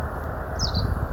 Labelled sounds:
White Wagtail (Motacilla alba)
- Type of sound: call
- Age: adult
- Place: Hagenbroek, Lier, Flanders, Belgium
- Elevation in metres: 10
- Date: 2020-03-02